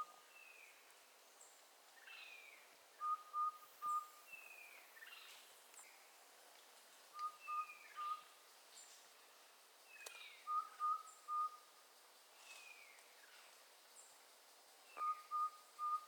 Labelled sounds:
Subtropical Pygmy Owl (Glaucidium parkeri)
- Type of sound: song